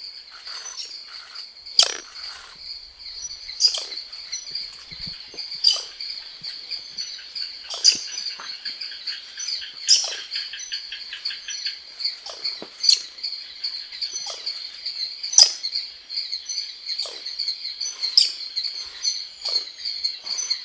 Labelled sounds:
Blue Coua (Coua caerulea)
- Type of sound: alarm call